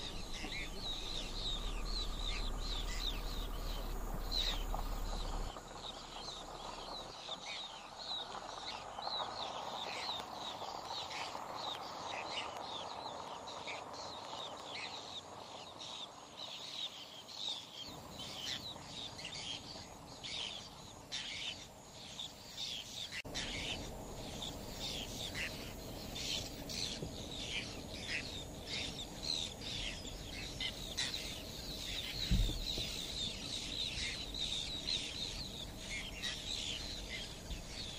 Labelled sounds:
Whiskered Tern (Chlidonias hybrida)